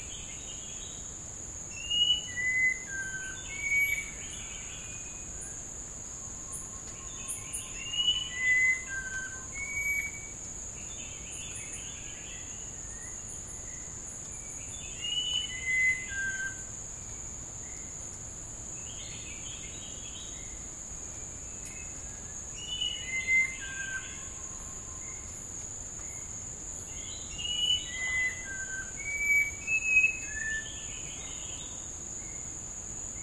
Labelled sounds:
Sooty-capped Babbler (Malacopteron affine)
- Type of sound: song